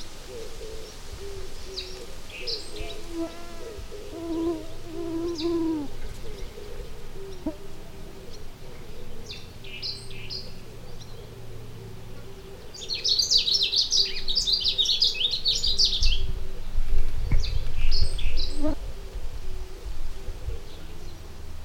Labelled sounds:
Long-tailed Rosefinch (Carpodacus sibiricus)